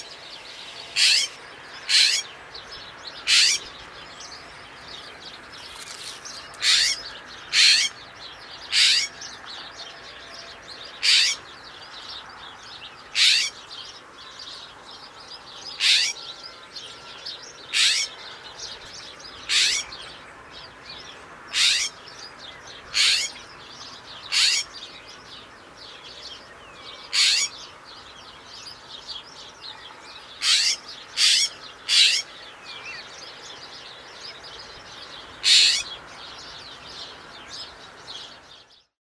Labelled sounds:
California Scrub Jay (Aphelocoma californica)
- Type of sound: call